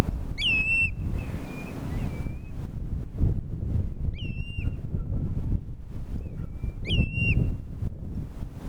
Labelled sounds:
Grey Plover (Pluvialis squatarola)
- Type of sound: call
- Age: adult
- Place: Icapuí, Ceará, Brazil
- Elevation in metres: 0
- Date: 2023-02-21 06:30